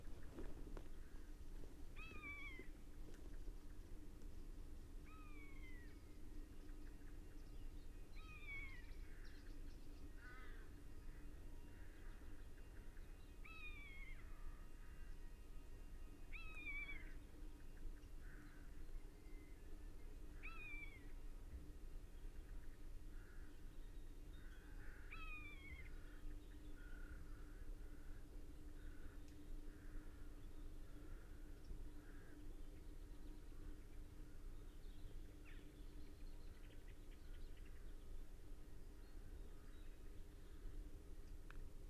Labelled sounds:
Common Buzzard (Buteo buteo)
- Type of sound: alarm call, call, flight call
- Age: adult
- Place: Ryedale District, (near West Lutton), North Yorkshire, England, United Kingdom
- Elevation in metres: 90
- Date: 2020-10-04 07:10
- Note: Buzzard call ... dpa 4060s in parabolic to MixPre3 ... not edited ... background noise ... bird being chased by crow ... initially put cow ... that would have been interesting ..?